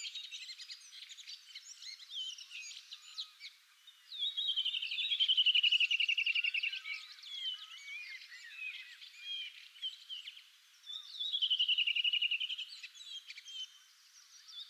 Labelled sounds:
Redwing (Turdus iliacus)
- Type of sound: song